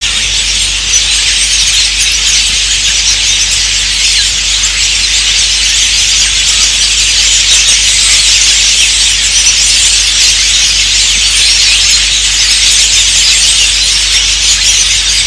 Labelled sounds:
Wattled Starling (Creatophora cinerea)
- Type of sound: call
- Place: Near Keekorok, Mara, Narok County, Kenya
- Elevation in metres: 1600
- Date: 2022-10-07 18:25
- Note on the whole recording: Amplified using Audacity. Riverine woodland in savannah grassland. Thousands of Wattled Starlings roosting in trees and bushes in a small area along Keekorok stream. Still a substantial number of wildebeest in the area before returning to the Serengeti